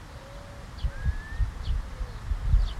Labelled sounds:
Eurasian Curlew (Numenius arquata)
- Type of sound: call
- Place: Strängnäs Municipality, Södermanlands län, Sweden
- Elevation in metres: 20
- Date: 2021-06-21 10:30